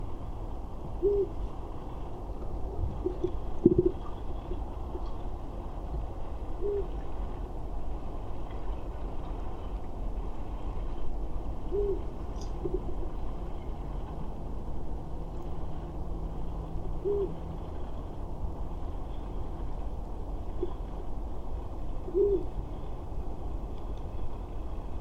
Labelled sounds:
Eurasian Eagle-Owl (Bubo bubo)
- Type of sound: song
- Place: Linköping Municipality, Östergötlands län, Sweden
- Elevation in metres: 50
- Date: 2023-02-26 18:22